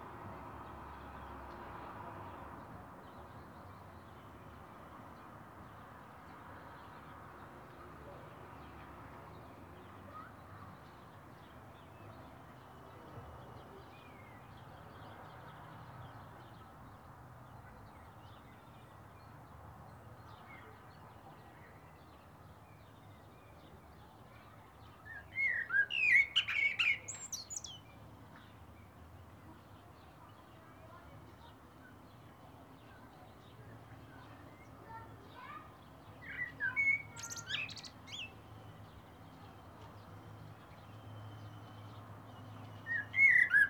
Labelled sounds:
Common Blackbird (Turdus merula)